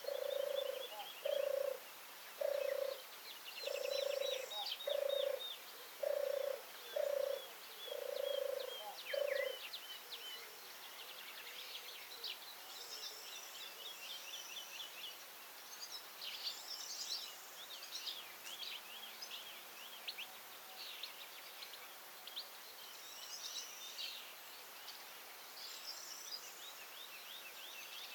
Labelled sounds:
European Turtle Dove (Streptopelia turtur)
- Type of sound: song